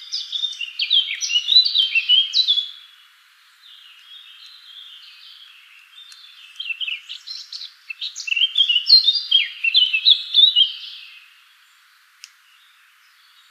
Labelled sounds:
Eurasian Blackcap (Sylvia atricapilla)
- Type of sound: song